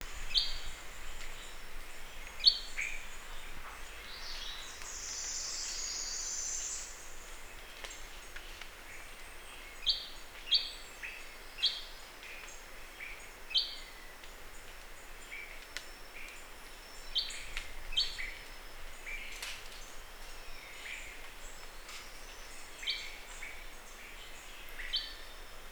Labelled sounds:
Choco Tyrannulet (Zimmerius albigularis)
- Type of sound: call
- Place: Vía a las Cascadas, Mindo, Pichincha, Ecuador
- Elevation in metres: 1300
- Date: 2023-11-12 10:09